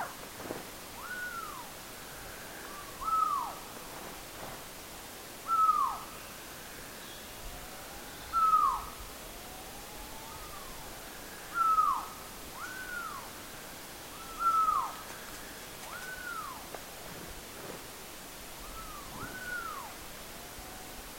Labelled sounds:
Bar-tailed Trogon (Apaloderma vittatum)
- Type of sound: call